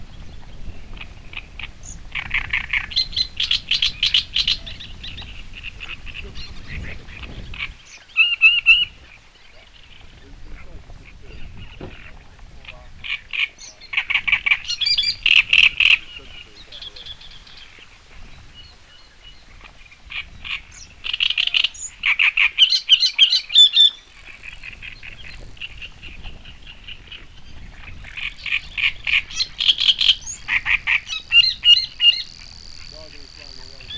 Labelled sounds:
Great Reed Warbler (Acrocephalus arundinaceus)
- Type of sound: song
- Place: Doñana, Andalusia, Spain
- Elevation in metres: 10
- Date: 2015-04-26 13:00